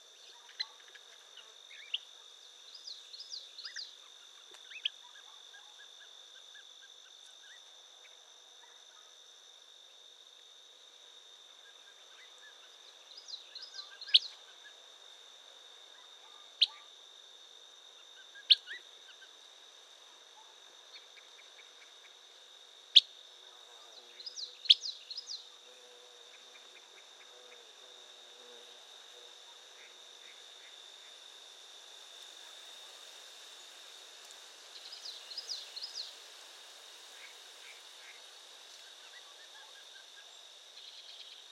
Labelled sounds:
Western Kingbird (Tyrannus verticalis)
- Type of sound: call